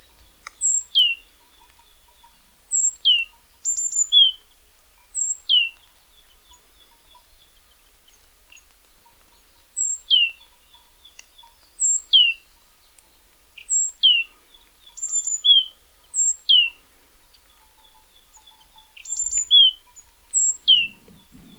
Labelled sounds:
Green-backed Tit (Parus monticolus)
- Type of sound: call
- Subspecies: yunnanensis
- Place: Hunan province Hu Ping Shan, China
- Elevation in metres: 400
- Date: 2010-05-20 17:27